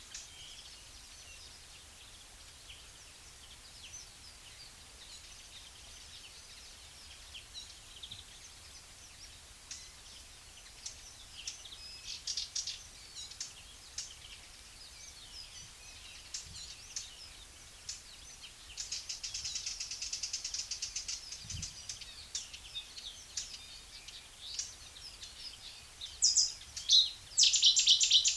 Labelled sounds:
Sardinian Warbler (Curruca melanocephala)
- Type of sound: call